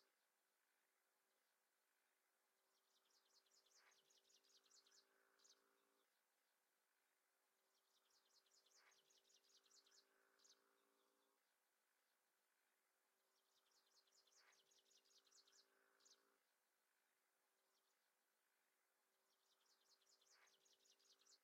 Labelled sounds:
Dead Sea Sparrow (Passer moabiticus)
- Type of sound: song